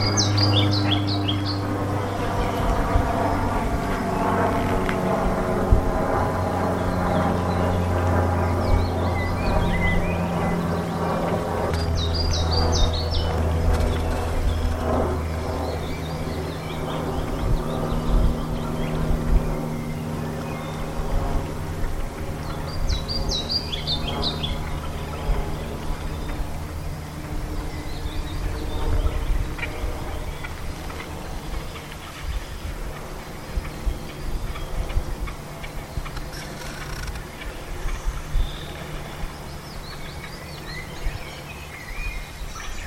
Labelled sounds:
European Pied Flycatcher (Ficedula hypoleuca)
- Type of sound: song